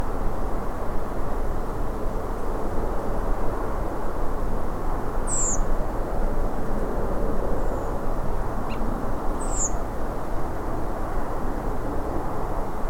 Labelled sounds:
Redwing (Turdus iliacus)
- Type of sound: nocturnal flight call
- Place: Great Britain (near Shirley), West Midlands, England, United Kingdom
- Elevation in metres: 130
- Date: 2022-03-20 01:00
- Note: High pass filter set at 1500hkz 12Db set to counter anthropogenic traffic noise. This recording of Redwing migrating made during a night time recording session over a suburban garden. Two common calls commonly made during migration can be heard